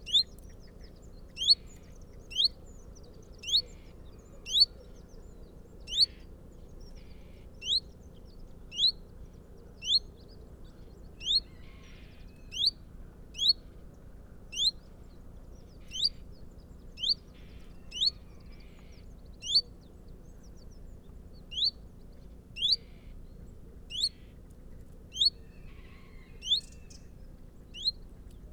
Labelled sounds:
Common Chiffchaff (Phylloscopus collybita)
- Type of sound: call